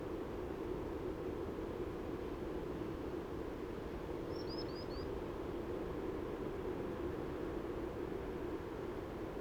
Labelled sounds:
Common Sandpiper (Actitis hypoleucos)
- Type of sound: nocturnal flight call
- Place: Blåvand Fuglestation, Denmark
- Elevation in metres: 10
- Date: 2021-05-11 01:38